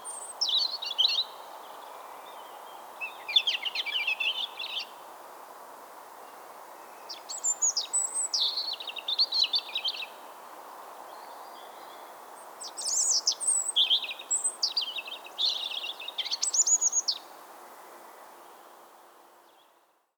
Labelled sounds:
European Robin (Erithacus rubecula)
- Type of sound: song